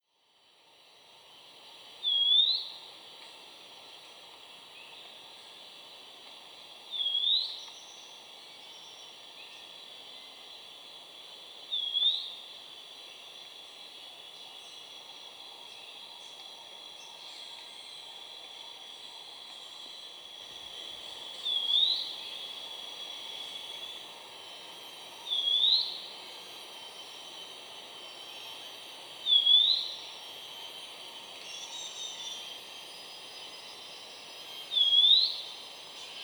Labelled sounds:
Bornean Black-capped Babbler (Pellorneum capistratoides)
- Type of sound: song
- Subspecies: capistratoides
- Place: Kubah National Park, nr Park HQ, Sarawak, Malaysia
- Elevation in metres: 180
- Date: 2018-06-23 07:26